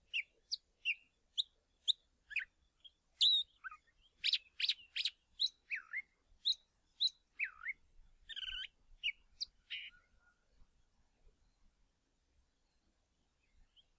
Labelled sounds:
Ocellated Thrasher (Toxostoma ocellatum)
- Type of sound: song
- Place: San Augustin Etla, camino al bosque, Mexico
- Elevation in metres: 1900
- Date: 2015-06-01 08:30